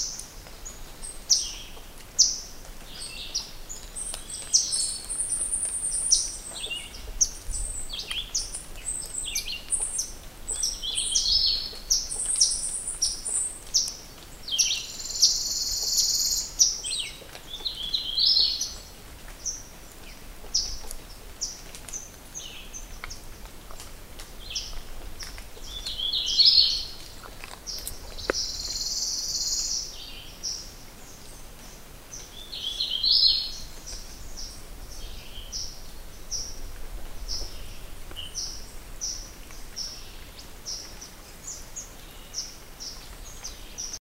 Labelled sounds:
Worm-eating Warbler (Helmitheros vermivorum)